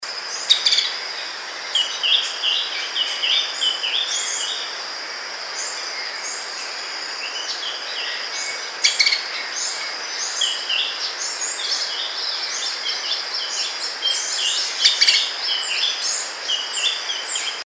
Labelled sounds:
Fork-tailed Tody-Tyrant (Hemitriccus furcatus)
- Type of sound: call?
- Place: Ubatuba, SP. Fazenda Angelim, Brazil
- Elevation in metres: 50
- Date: 2005-05-17 09:00